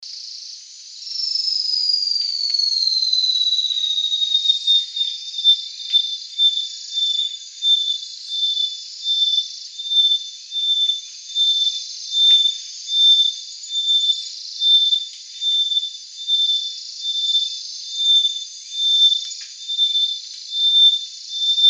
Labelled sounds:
Yellow-breasted Tailorbird (Orthotomus samarensis)
- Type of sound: full song, song
- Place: Trail to plateau, Samar National Park HQ, Eastern Visayas, Philippines
- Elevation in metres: 260
- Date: 2020-02-23 09:42